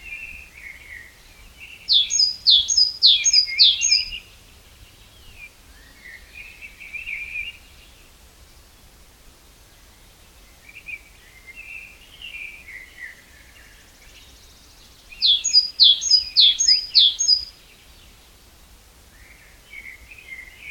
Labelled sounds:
Great Tit (Parus major)
- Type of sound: song